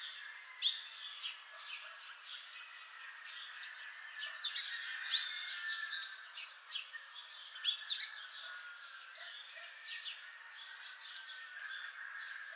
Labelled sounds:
MacGillivray's Warbler (Geothlypis tolmiei)
- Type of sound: call